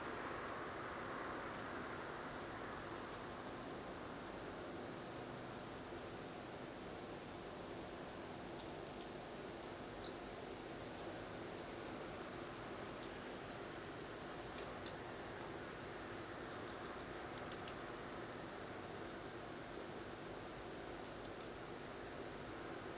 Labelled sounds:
Common Sandpiper (Actitis hypoleucos)
- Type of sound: call, flight call, nocturnal flight call
- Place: Wijk bij Duurstede, Utrecht, Netherlands
- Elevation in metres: 4
- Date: 2021-08-12 4:50